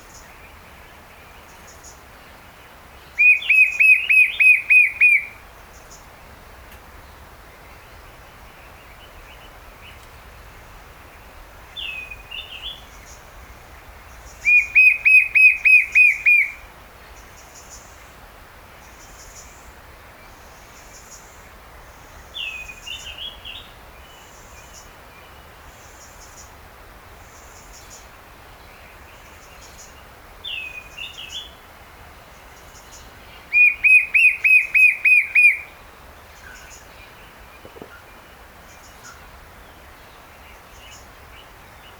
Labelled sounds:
White-shouldered Fire-eye (Pyriglena leucoptera)
- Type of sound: song